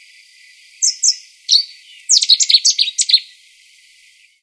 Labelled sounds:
Cetti's Warbler (Cettia cetti)
- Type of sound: call
- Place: La Puebla del Río, Sevilla, Andalucía, Spain
- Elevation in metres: 20
- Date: 2016-02-04 18:00
- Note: Recorded in a big, shallow lake, with plenty of shore vegetation